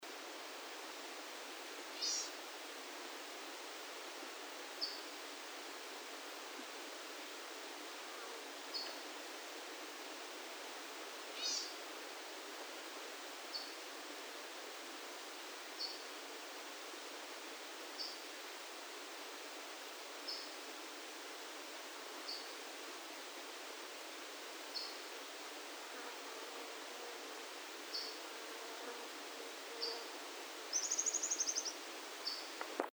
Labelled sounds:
White-browed Gnatcatcher (Polioptila bilineata)
- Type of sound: call, song
- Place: Rio Bravo Research Area, Orange Walk Dist., Belize
- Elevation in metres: 100
- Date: 1994-02-17
- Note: Natural calls, song